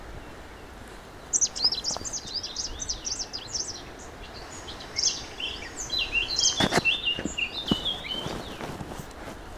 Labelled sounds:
Greenish Warbler (Phylloscopus trochiloides)
- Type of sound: call, song
- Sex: male
- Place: Hel, Powiat pucki, Pomorskie, Poland
- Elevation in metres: 10
- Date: 2023-05-31 07:00
- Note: Bird chased by a Whitethroat and making a contact call